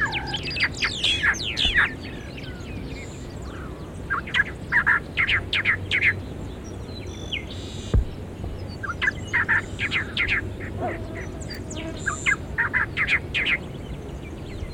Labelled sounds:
Long-tailed Mockingbird (Mimus longicaudatus)
- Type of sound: song